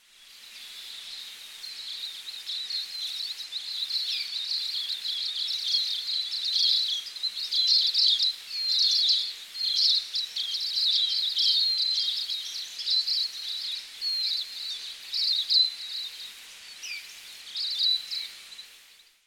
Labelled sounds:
Silvereye (Zosterops lateralis)
- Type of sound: flight call
- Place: Blue Mountains National Park South, New South Wales, Australia
- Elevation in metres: 500
- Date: 2014-05-06 08:00